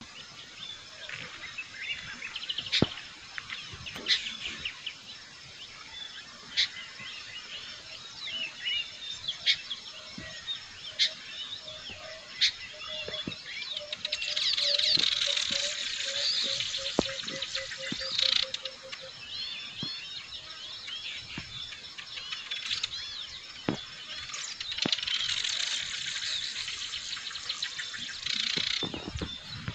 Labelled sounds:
Golden-backed Weaver (Ploceus jacksoni)
- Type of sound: call, song
- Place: Mandegee farm, oloitoktok, Kenya
- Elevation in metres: 1500
- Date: 2020-12-07 9:28